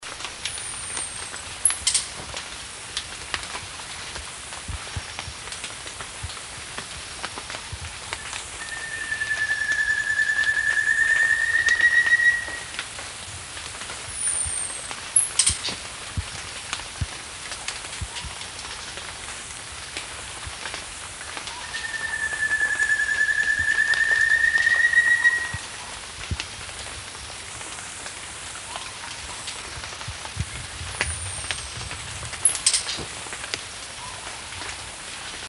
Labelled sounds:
Golden-winged Manakin (Masius chrysopterus)
- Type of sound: song
- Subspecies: coronulatus
- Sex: male
- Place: Pichincha: Río Pitsara and ridge 1 km NE Hda Francisco Rodríguez (=Asociación Calvas), Ecuador
- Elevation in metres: 800
- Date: 1994-11-20